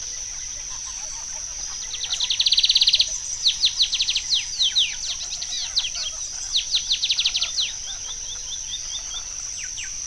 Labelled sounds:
Lesson's Seedeater (Sporophila bouvronides)
- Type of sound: song
- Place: Canoabo area, Carabobo, Venezuela
- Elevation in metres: 200
- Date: 2002-08-10 06:30
- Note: ID certainty 100%. (Archiv. tape 160 side A track 23 seq. A)